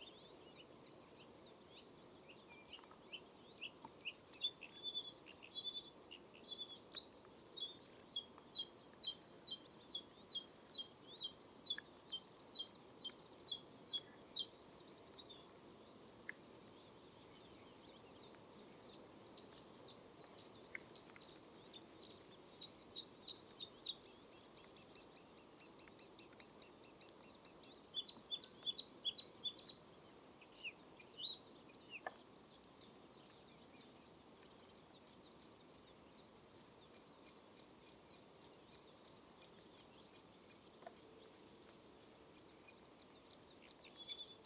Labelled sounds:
Bluethroat (Luscinia svecica)
- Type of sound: song